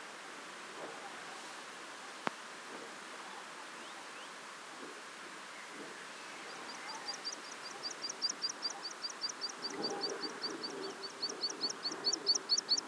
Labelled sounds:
Meadow Pipit (Anthus pratensis)